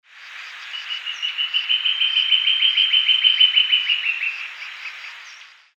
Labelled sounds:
Planalto Woodcreeper (Dendrocolaptes platyrostris)
- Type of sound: song
- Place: Hrisuk, Itapua, Paraguay
- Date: 2001-11-23